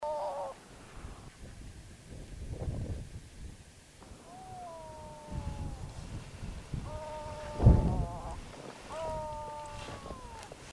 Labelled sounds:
Zino's Petrel (Pterodroma madeira)
- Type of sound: song
- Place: Pico do Areeiro, Madeira, Portugal
- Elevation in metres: 900
- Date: 2014-08-29 22:00